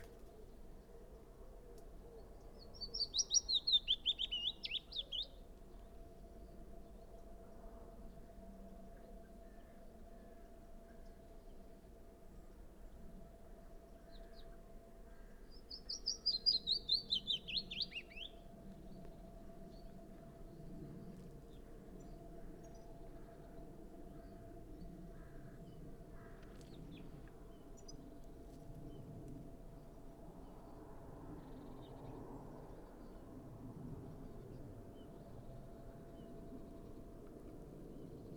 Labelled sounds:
Willow Warbler (Phylloscopus trochilus)
- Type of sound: song
- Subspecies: trochilus
- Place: Ryedale District (near West Lutton), North Yorkshire, England, United Kingdom
- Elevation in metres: 100
- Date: 2020-08-03 06:29